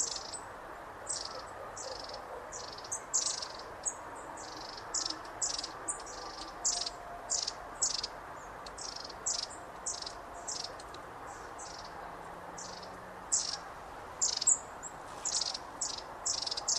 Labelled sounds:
Long-tailed Tit (Aegithalos caudatus)